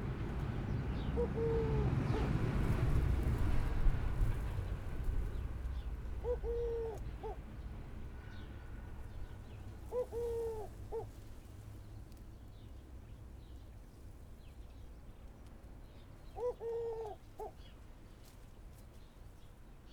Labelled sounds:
Eurasian Collared Dove (Streptopelia decaocto)